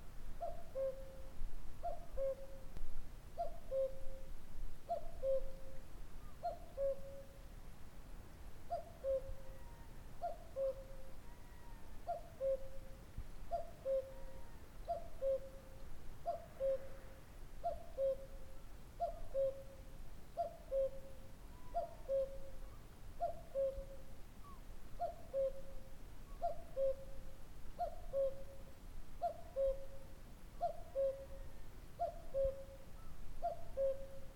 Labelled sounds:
Common Cuckoo (Cuculus canorus)
- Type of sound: song